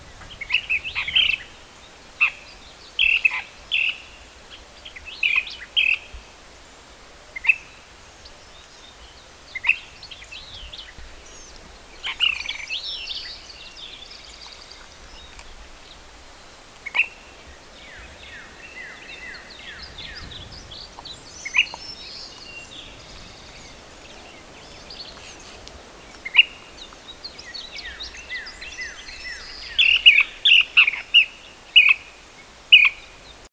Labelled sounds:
Ash-throated Flycatcher (Myiarchus cinerascens)
- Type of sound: call